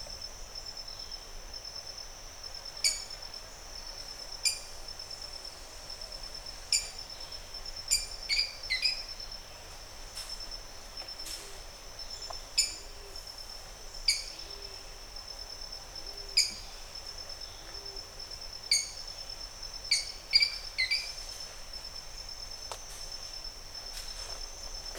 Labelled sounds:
White-bellied Tody-Tyrant (Hemitriccus griseipectus)
- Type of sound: song
- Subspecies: naumburgae
- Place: Lagoa dos Gatos, Pernambuco, Brazil
- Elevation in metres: 550
- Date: 2023-11-18 06:22